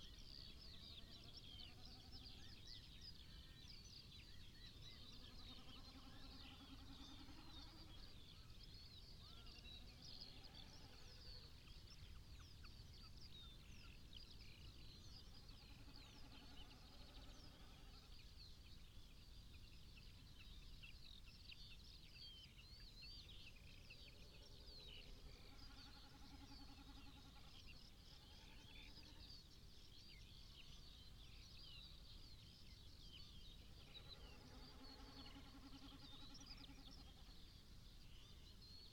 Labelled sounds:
Common Snipe (Gallinago gallinago)